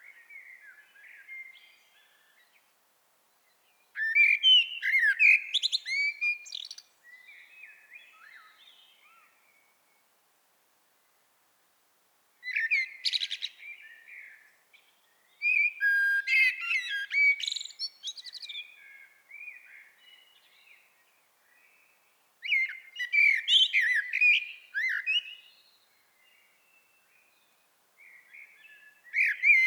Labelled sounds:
Common Blackbird (Turdus merula)
- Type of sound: song